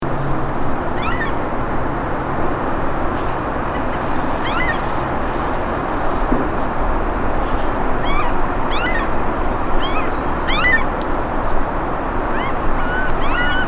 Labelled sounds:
Franklin's Gull (Leucophaeus pipixcan)
- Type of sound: Recorded on a Marantz PMD661 recorder using a Sennheiser ME66 microphone. playback-used:no